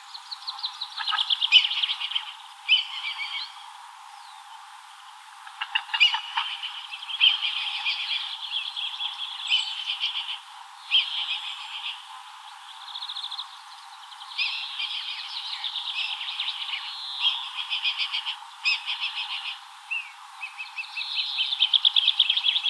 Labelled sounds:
Black Kite (Milvus migrans)
- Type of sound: alarm call